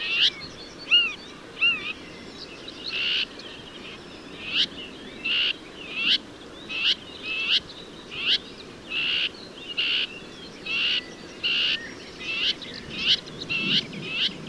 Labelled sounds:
Common Whitethroat (Curruca communis)
- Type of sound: call